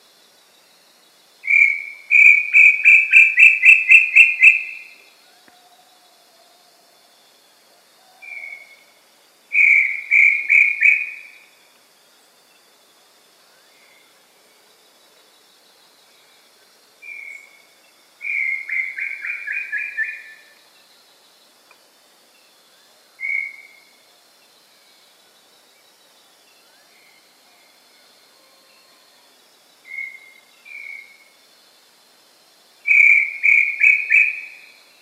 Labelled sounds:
Brown Tinamou (Crypturellus obsoletus)
- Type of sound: song